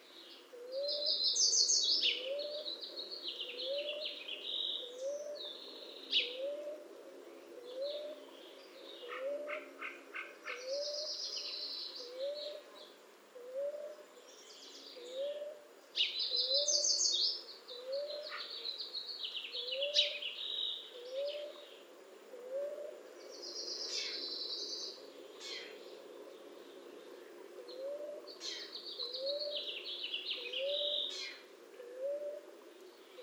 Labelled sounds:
Common Ground Dove (Columbina passerina)
- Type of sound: song